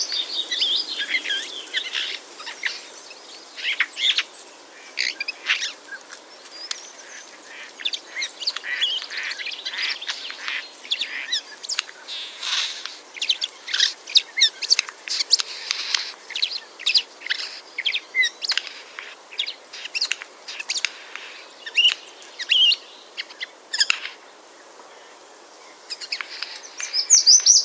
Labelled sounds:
Eurasian Jay (Garrulus glandarius)
- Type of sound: song